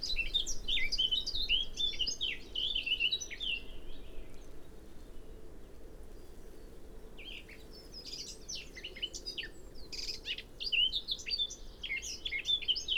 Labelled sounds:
Eurasian Blackcap (Sylvia atricapilla)
- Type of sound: song
- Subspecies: atricapilla
- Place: Ryedale District (near West Lutton), North Yorkshire, England, United Kingdom
- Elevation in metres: 100
- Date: 2022-05-12 07:09